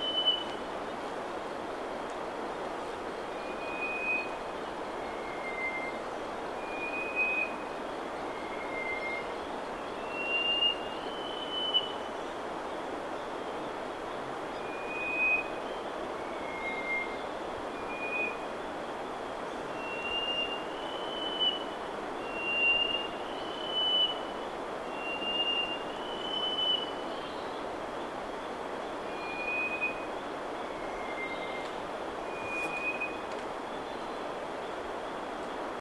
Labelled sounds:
Chestnut-breasted Wren (Cyphorhinus thoracicus)
- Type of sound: song